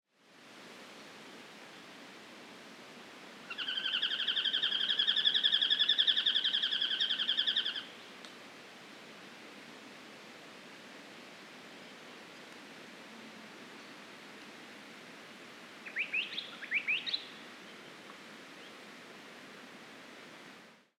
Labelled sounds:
White-plumed Honeyeater (Ptilotula penicillata)
- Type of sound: alarm call, song
- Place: The Pilliga, New South Wales, Australia
- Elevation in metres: 320
- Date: 2020-06-27 16:30